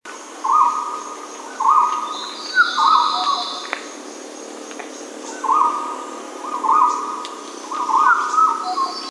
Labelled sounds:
Necklaced Barbet (Psilopogon auricularis)
- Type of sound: song
- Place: Bi Doup Nui Ba National Park--Dak Ho, Vietnam
- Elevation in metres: 1700
- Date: 2023-03-17 08:00